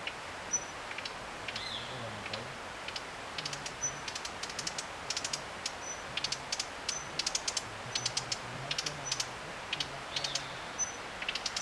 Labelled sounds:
Grey-breasted Wood Wren (Henicorhina leucophrys)
- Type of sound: call